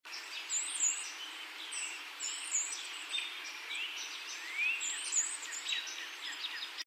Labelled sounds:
Tufted Titmouse (Baeolophus bicolor)
- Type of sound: call
- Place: Lower Moreland (near Huntingdon Valley), Montgomery, Pennsylvania, United States
- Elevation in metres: 40
- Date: 2007-03-31 08:30
- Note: high-pitched call